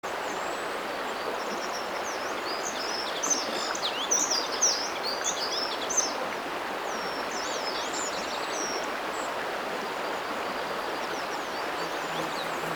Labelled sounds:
Siberian Accentor (Prunella montanella)
- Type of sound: song, full song
- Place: Momskiy Natsional'nyy Ulus, Sakha Republic, Russian Federation
- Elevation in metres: 500
- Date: 2021-06-14 08:30